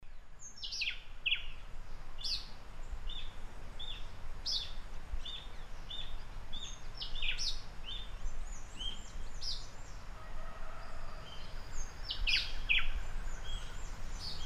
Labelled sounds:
Buff-breasted Wren (Cantorchilus leucotis)
- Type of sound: call
- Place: San Isidro (Predio Corponor), vereda El Tabiro, San Cayetano, Norte de Santander, Colombia
- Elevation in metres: 380
- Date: 2009-12-16 07:00
- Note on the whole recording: The same individual (XC297951). BSA 714